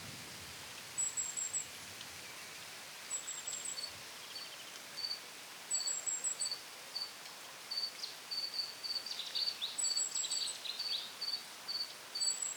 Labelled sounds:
Long-tailed Tit (Aegithalos caudatus)